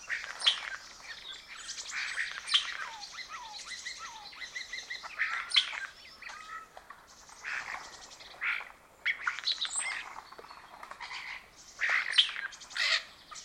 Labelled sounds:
Common Starling (Sturnus vulgaris)
- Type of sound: song